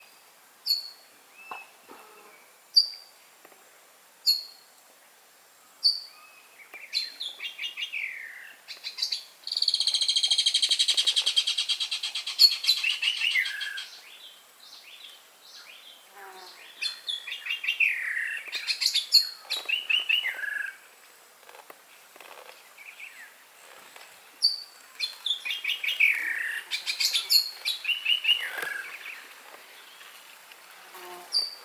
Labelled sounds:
Blue-grey Saltator (Saltator coerulescens)
- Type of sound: call
- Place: Corumbá, State of Mato Grosso do Sul, Brazil
- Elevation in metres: 90
- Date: 2019-09-27 12:30